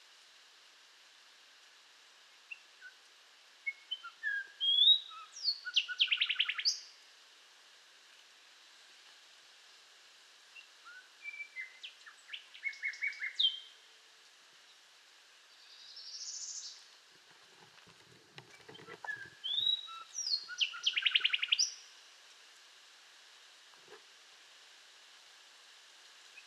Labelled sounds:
Sinaloa Wren (Thryophilus sinaloa)
- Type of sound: song